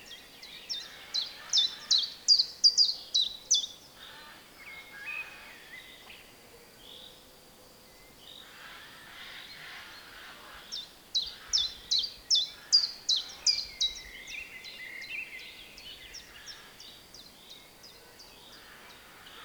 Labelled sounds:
Common Chiffchaff (Phylloscopus collybita)
- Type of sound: song